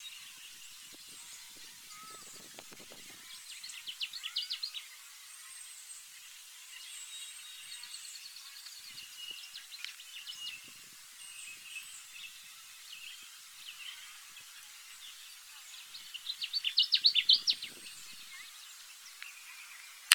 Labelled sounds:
Connecticut Warbler (Oporornis agilis)
- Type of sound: Type A-2 per Stephenson and Whittle, song
- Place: Kodak, Knox County, Tennessee, United States
- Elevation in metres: 280
- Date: 2019-05-20 11:30
- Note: High-pass filtered to eliminate human voices and wind noise. Low trees at edge of parking lot. Best example at 0:15.0 in recording